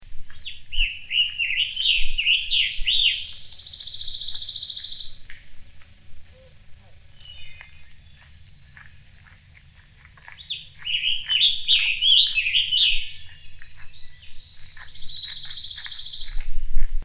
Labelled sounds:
Scarlet Tanager (Piranga olivacea)
- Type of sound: song
- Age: adult
- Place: Hamilton, Hamilton Division, Ontario, Canada
- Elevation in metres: 190
- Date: 2020-06-28 11:15
- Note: Some light noise reduction applied